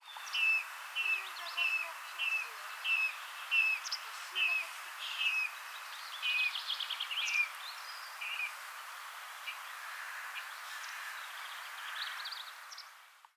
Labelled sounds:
Water Rail (Rallus aquaticus)
- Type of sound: song
- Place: Kopparnäs, Inkoo, Uusimaa, Finland
- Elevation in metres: 0
- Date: 2017-05-01 14:07